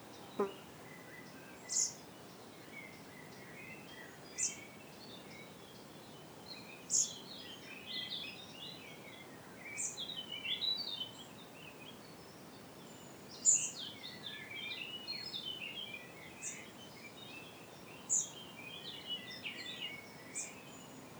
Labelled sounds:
Spotted Flycatcher (Muscicapa striata)